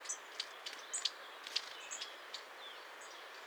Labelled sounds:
Long-tailed Tit (Aegithalos caudatus)
- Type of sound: call, wings
- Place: Arrondissement de Carcassonne (near Les Ilhes), Aude, Occitanie, France
- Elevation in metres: 300
- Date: 2023-04-06 19:30